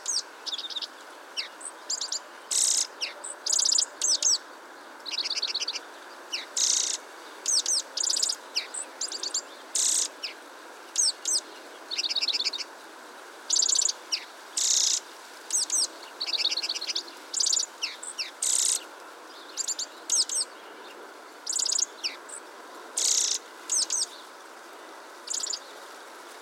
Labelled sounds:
Dark-eyed Junco (Junco hyemalis)
- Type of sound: song